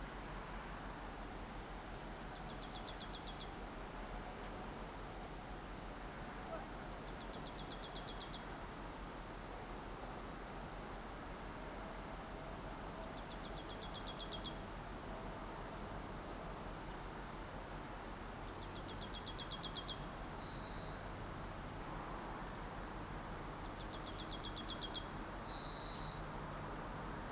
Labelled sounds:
Yellowhammer (Emberiza citrinella)